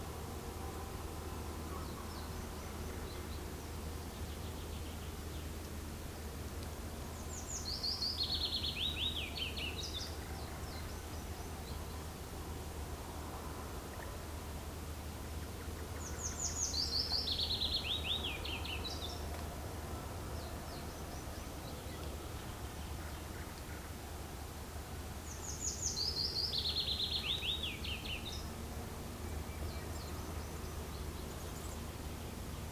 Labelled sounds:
Willow Warbler (Phylloscopus trochilus)
- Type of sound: song